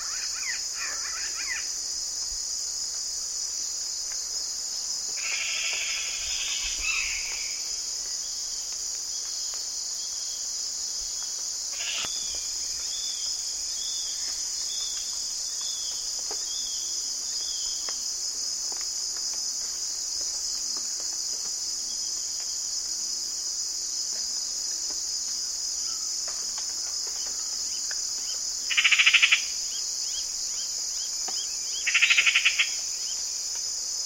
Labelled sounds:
Moluccan Cuckooshrike (Coracina atriceps)